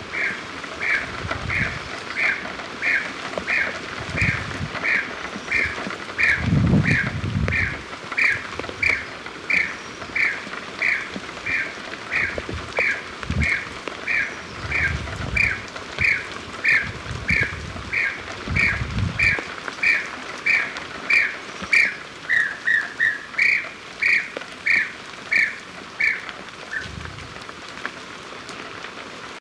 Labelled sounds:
Tawny-breasted Tinamou (Nothocercus julius)
- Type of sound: song